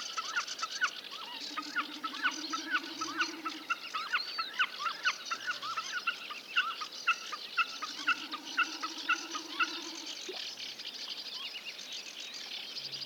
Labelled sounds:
Common Snipe (Gallinago gallinago)